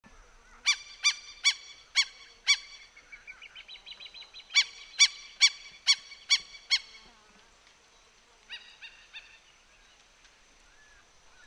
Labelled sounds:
African Wattled Lapwing (Vanellus senegallus)
- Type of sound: call
- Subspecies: lateralis
- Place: Lake Mburo National Park, Uganda
- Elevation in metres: 1255
- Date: 2015-09-10 12:14